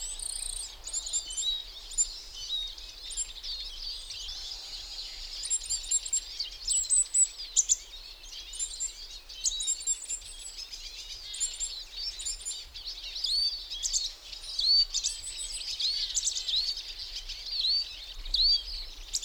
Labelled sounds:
Coal Tit (Periparus ater)
- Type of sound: call